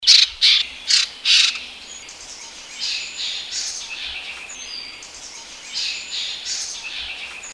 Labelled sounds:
Pin-striped Tit-Babbler (Mixornis gularis)
- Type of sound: call
- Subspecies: sulphureus
- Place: Hellfire Pass, Kanchanaburi, Thailand
- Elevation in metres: 200
- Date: 2012-01-27 09:00
- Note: several birds moving through a bamboo stand